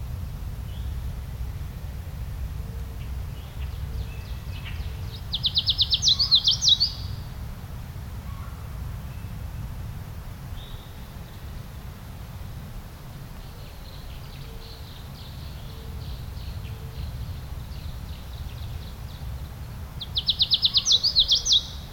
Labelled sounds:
Common Yellowthroat (Geothlypis trichas)